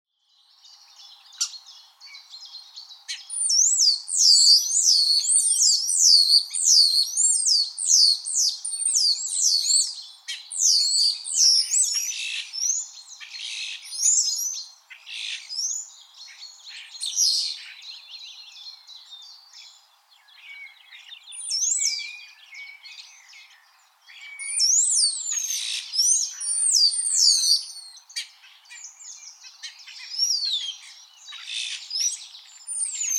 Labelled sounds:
Common Starling (Sturnus vulgaris)
- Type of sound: call, song
- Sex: female, male
- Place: Engelenberg Z, Meijendel, Wassenaar, ZH, Netherlands
- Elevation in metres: 5
- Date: 2014-04-01 08:00